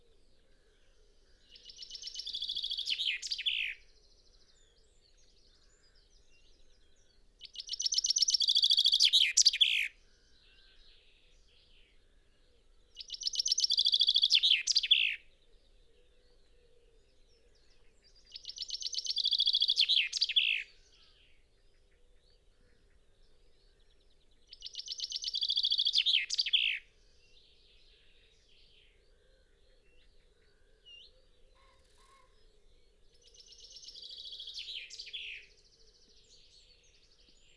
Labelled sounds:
Common Chaffinch (Fringilla coelebs)
- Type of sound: song
- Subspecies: coelebs
- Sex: male
- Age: adult
- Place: Ryedale District (near Weaverthorpe), North Yorkshire, England, United Kingdom
- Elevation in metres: 130
- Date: 2023-06-03 05:55